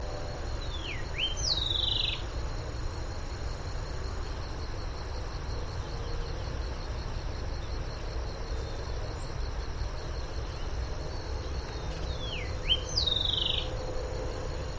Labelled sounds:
Happy Wren (Pheugopedius felix)
- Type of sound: song
- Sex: female
- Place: CAmino a los limones Tlayecac Morelos, Mexico
- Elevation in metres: 1400
- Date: 2016-07-13 08:30
- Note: wildtronics mono amplified DR05 TRIPOD ATYPIC SONG